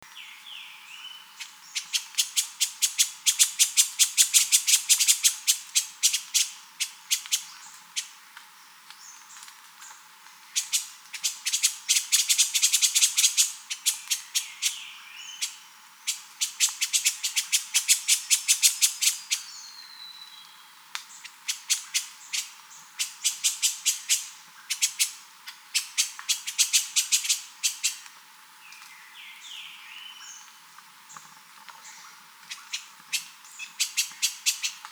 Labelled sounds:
Red-crowned Ant Tanager (Habia rubica)
- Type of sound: call
- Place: Telêmaco Borba, Paraná, Brazil
- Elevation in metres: 750
- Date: 2020-07-15 06:30